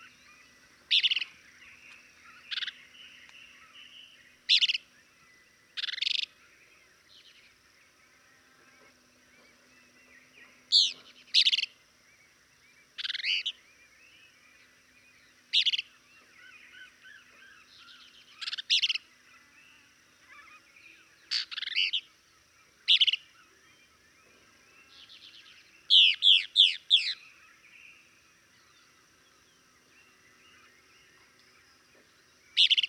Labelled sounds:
Plain-crested Elaenia (Elaenia cristata)
- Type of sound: song